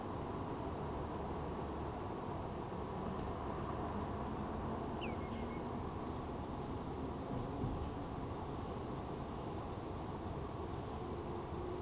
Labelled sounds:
Common Redshank (Tringa totanus)
- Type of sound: nocturnal flight call
- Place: Auburn Road Gardens, Ireland
- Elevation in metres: 50
- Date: 2022-12-12 19:45